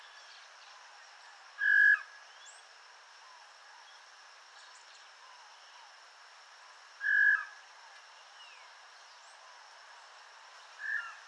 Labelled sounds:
Lesser Ground Cuckoo (Morococcyx erythropygus)
- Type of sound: call, duet
- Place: Puerto Escondido, San Pedro Mixtepec, Oaxaca, Mexico
- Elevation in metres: 30
- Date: 2022-08-11 13:12